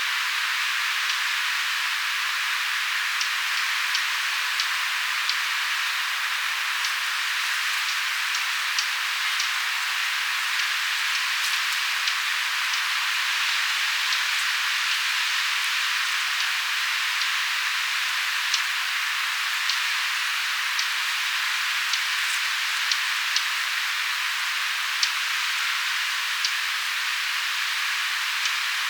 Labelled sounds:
Dusky Warbler (Phylloscopus fuscatus)
- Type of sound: call